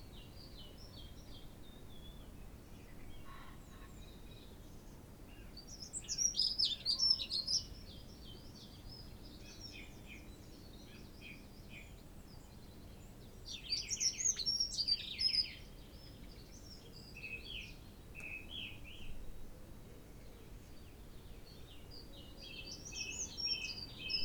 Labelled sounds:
Dunnock (Prunella modularis)
- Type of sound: song